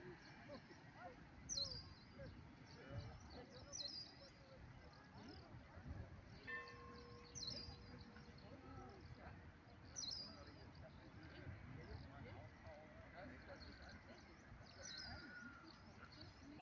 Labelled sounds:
Berthelot's Pipit (Anthus berthelotii)
- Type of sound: song